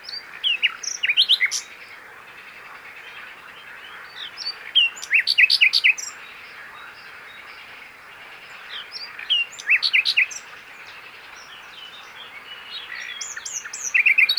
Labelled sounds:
Common Nightingale (Luscinia megarhynchos)
- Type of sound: song